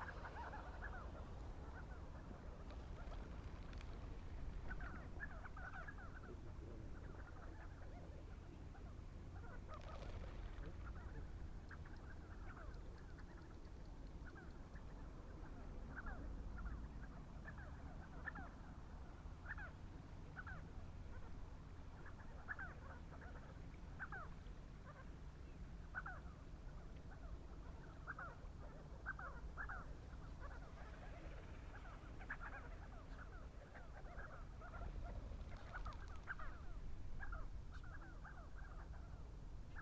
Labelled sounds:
Spotted Sandgrouse (Pterocles senegallus)
- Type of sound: call